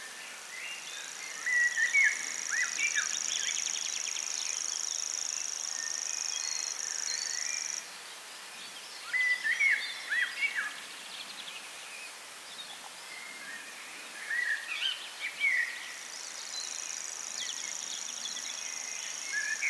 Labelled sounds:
Common Blackbird (Turdus merula)
- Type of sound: song